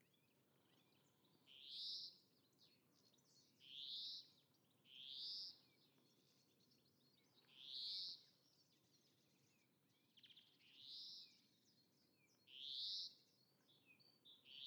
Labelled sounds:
European Greenfinch (Chloris chloris)
- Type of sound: song
- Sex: male
- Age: adult
- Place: Helgøya, Ringsaker, Hedmark, Norway
- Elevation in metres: 280
- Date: 2024-03-06 09:41